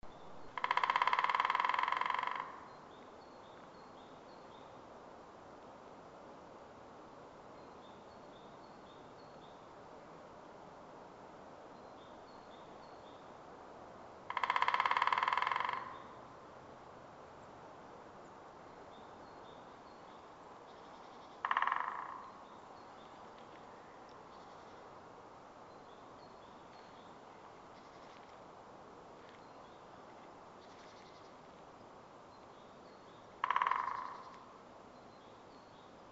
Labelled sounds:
White-backed Woodpecker (Dendrocopos leucotos)
- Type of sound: drumming
- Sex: male
- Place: Cheboksary, gorod Cheboksary, Chuvashia, Russian Federation
- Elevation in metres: 180
- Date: 2013-03-23 10:00
- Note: The first two series Dendrocopos leucotos, the third and fourth Dendrocopos major. The recording was made at one point at a time. Both woodpecker drumming on the same dry oak and on the same branch, just one after another. This recording is made to compare the two species. There are pictures